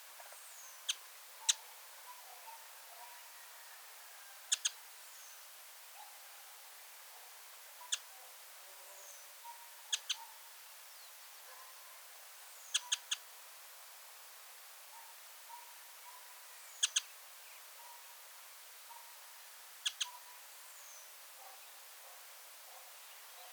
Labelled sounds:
Stripe-headed Sparrow (Peucaea ruficauda)
- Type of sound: call